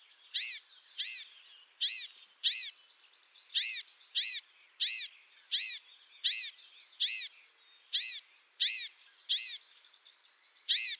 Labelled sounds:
Blue-grey Gnatcatcher (Polioptila caerulea)